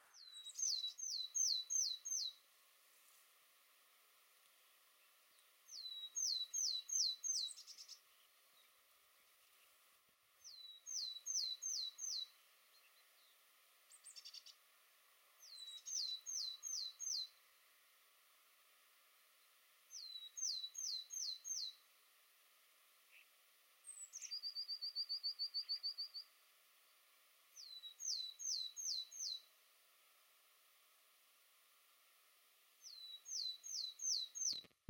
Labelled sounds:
Willow Tit (Poecile montanus)
- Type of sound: song
- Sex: male
- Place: Kamienna Góra, kamiennogórski, Dolnośląskie, Poland
- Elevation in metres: 440
- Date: 2021-04-23 14:30
- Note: The bird sang from small roadside trees